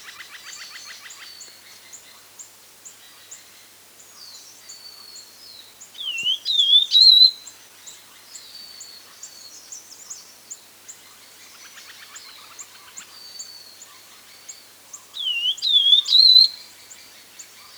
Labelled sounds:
Bar-throated Minla (Actinodura strigula)
- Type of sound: song